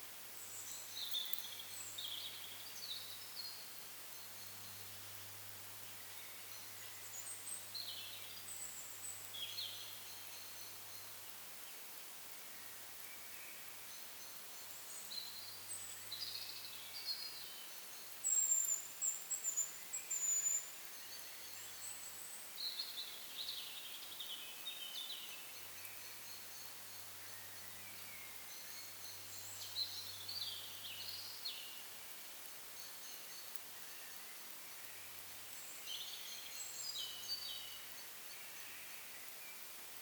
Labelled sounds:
Hazel Grouse (Tetrastes bonasia)
- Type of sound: song